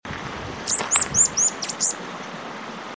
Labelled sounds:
Neblina Metaltail (Metallura odomae)
- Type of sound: song
- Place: Parque National Yacuri, Zamora-Chinchipe, Ecuador
- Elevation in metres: 3400
- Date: 2010-08-02 6:30